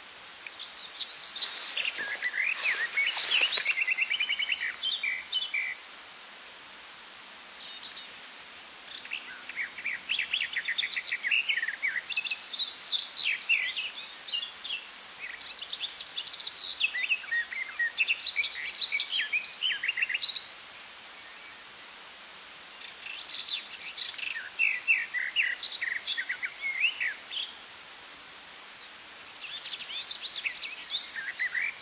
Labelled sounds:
Garden Warbler (Sylvia borin)
- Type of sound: song